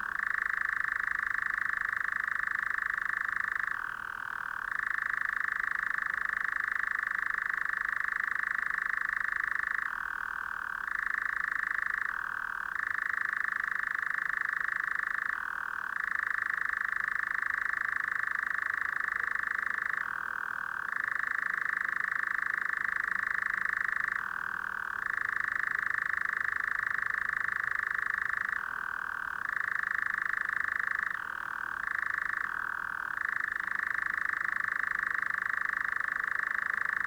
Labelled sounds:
European Nightjar (Caprimulgus europaeus)